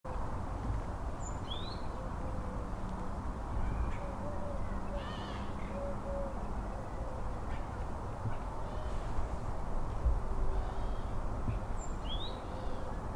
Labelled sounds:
Great Tit (Parus major)
- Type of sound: call
- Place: universidad pablo olavide, sevilla, andalucía, Spain
- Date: 2015-02-16